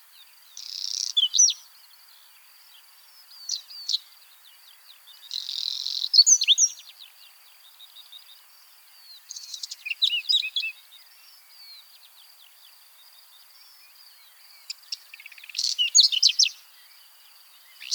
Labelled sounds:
Whinchat (Saxicola rubetra)